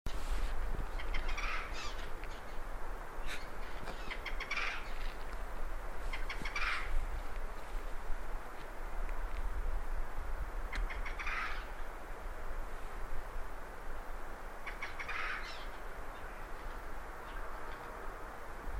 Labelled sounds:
Eurasian Jay (Garrulus glandarius)
- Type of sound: song
- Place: Muotathal, Schwyz, Schwyz, Switzerland
- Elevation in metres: 750
- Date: 2016-02-06 10:00
- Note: This is just one from a bunch of strange calls. The Jays courted the whole morning